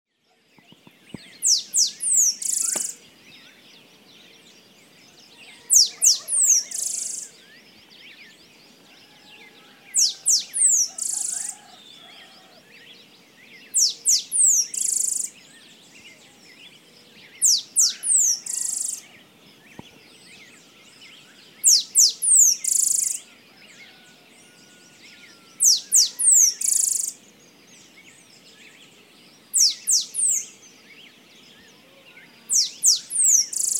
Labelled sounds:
Black-capped Sparrow (Arremon abeillei)
- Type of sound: song
- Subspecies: abeillei
- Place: Reserva Natural La Ceiba (Zapotillo - Loja) La Manga, Ecuador
- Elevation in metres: 550
- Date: 2015-05-02 06:30